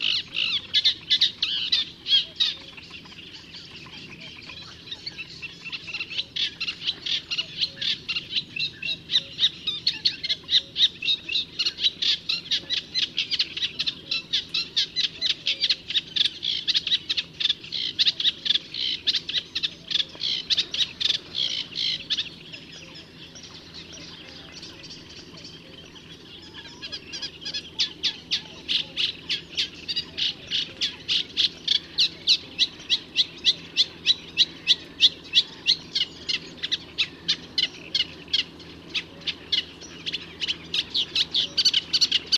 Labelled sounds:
Eurasian Reed Warbler (Acrocephalus scirpaceus)
- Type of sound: song